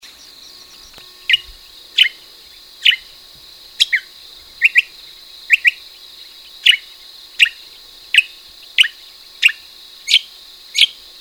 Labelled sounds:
Indonesian Honeyeater (Lichmera limbata)
- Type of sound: call, song
- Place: Sumba - forest patch km 51, Indonesia
- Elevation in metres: 650
- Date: 2015-06-17 10:00